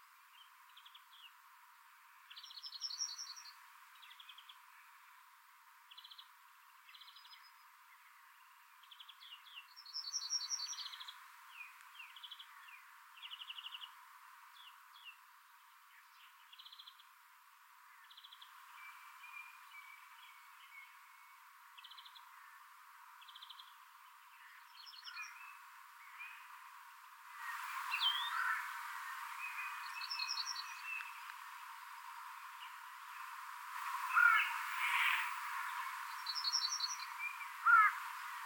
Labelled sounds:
Yellowhammer (Emberiza citrinella)